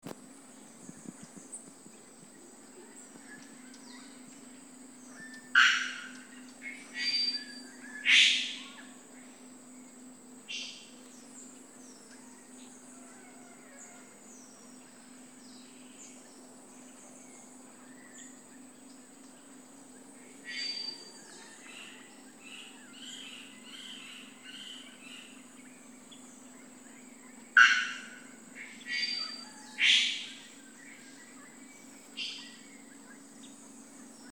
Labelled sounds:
Three-wattled Bellbird (Procnias tricarunculatus)
- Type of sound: call
- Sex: male
- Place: Yard, Boca del Drago, Isla Colon, Bocas del Toro, Panama
- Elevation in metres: 10
- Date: 2019-09-21 09:30
- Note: Male calling in our back yard. Recording was accomplished from the deck of our house